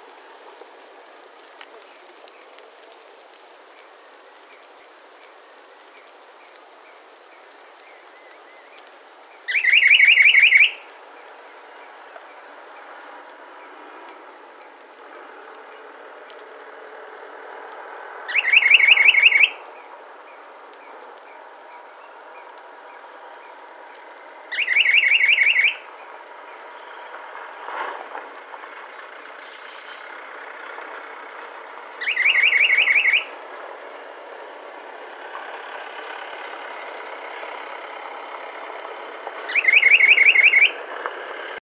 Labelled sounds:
Bar-winged Wren-Babbler (Spelaeornis troglodytoides)
- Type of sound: song